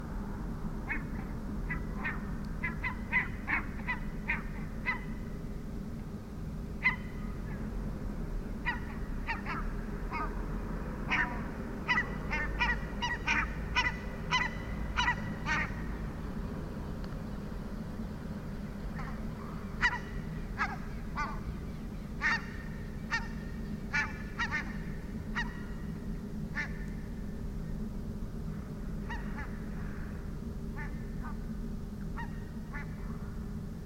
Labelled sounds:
Barnacle Goose (Branta leucopsis)
- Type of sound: nocturnal flight call
- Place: Nationalparkzentrum Wattenmeer (near Cuxhaven), Niedersachsen, Germany
- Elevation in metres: 10
- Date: 2023-10-27 00:00